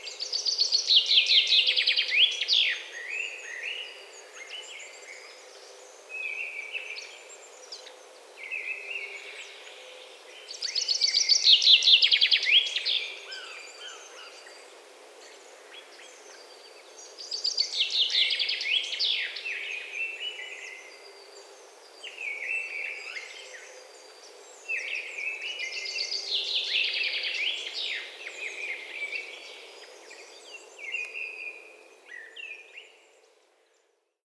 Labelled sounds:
Common Chaffinch (Fringilla coelebs)
- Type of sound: song